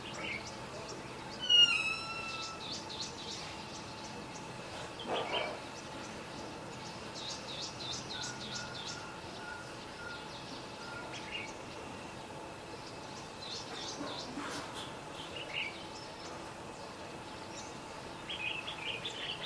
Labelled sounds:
Black Sparrowhawk (Accipiter melanoleucus)
- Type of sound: call
- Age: juvenile
- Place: Nairobi, Nairobi, Kenya
- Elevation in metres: 1700
- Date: 2015-01-08 08:30
- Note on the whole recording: Juvenile resident for a couple of weeks in suburban gardens. calling every morning and evening